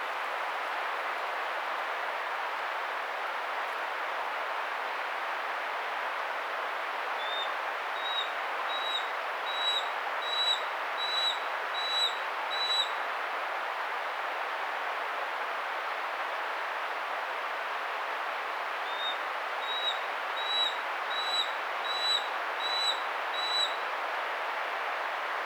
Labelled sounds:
Harris's Hawk (Parabuteo unicinctus)